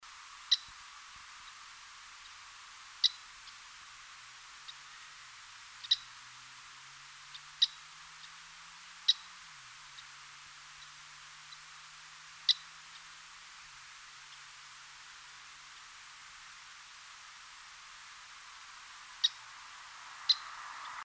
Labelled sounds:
Western Kingbird (Tyrannus verticalis)
- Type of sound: call
- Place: Marana, Pima County, Arizona, United States
- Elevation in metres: 600
- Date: 2016-08-13 14:30
- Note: It was a Kingbird calling but wasn't able to identify. Editing: High-pass filter, cutoff frequency 1kHz, some amplification. Equipment: Olympus WS-822 digital recorder with Audio-technica ATR 6550 shotgun